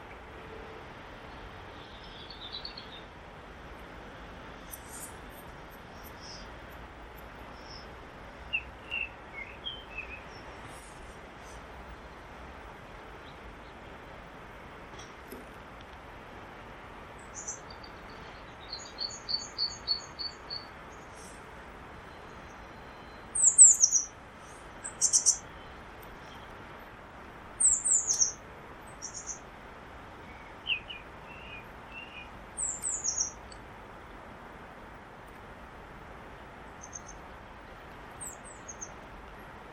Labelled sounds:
Lesser Whitethroat (Curruca curruca)
- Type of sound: song